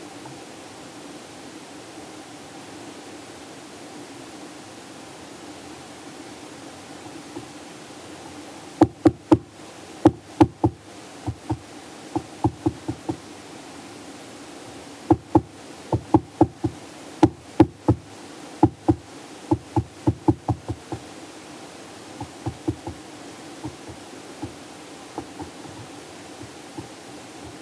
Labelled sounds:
Black Woodpecker (Dryocopus martius)
- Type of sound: drumming